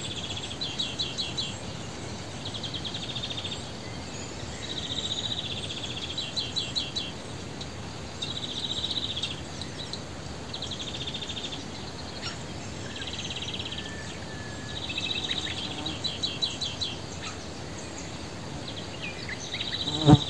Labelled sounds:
European Greenfinch (Chloris chloris)
- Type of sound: song